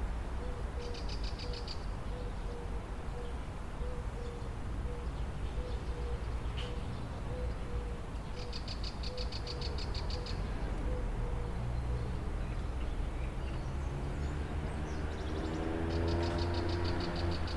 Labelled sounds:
Sardinian Warbler (Curruca melanocephala)